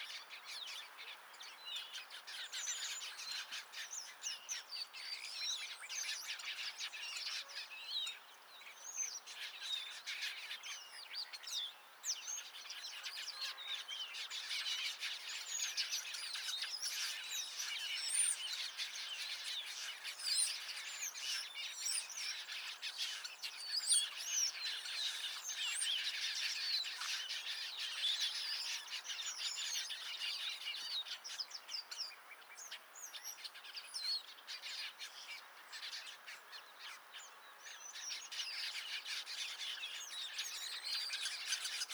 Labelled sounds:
Red-billed Quelea (Quelea quelea)
- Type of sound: call